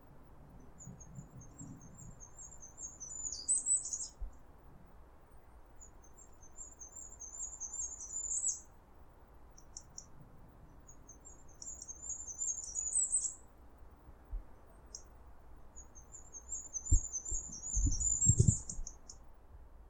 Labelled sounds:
Goldcrest (Regulus regulus)
- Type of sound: song
- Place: Geel, Antwerpen, Vlaanderen, Belgium
- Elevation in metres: 20
- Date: 2016-12-26 12:30